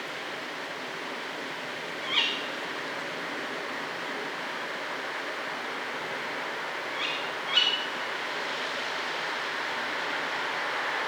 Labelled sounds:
Tawny Owl (Strix aluco)
- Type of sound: begging call
- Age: juvenile
- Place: Tiercé, Maine-et-Loire, Pays de la Loire, France
- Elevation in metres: 20
- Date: 2019-05-25 02:00